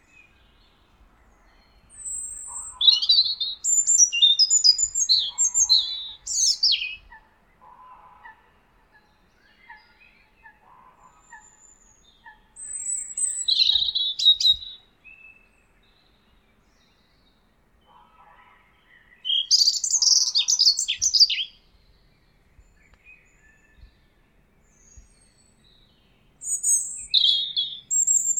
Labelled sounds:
European Robin (Erithacus rubecula)
- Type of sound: song